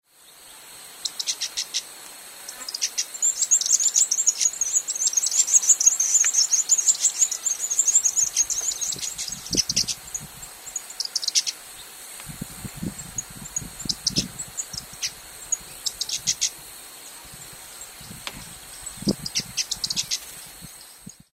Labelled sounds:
Fork-tailed Flycatcher (Tyrannus savana)
- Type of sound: begging call
- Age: juvenile
- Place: Reserva Natural Cauquitá, Colombia
- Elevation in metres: 1100
- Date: 2019-02-16 13:00